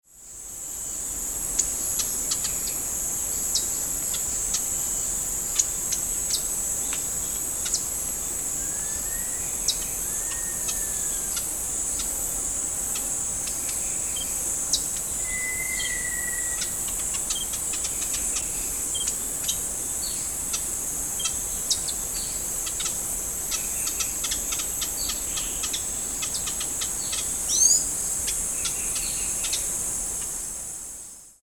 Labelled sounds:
Grey-and-gold Tanager (Poecilostreptus palmeri)
- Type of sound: call
- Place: Esmeraldas: Playa de Oro, village and vicinity, Río Santiago, Ecuador
- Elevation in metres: 70
- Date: 1997-03-07
- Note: Moore et al. 2013: Bird Sounds of Ecuador DVD Group of 4